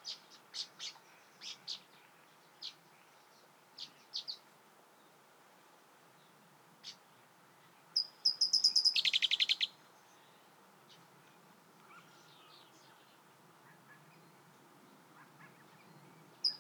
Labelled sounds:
California Towhee (Melozone crissalis)
- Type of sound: song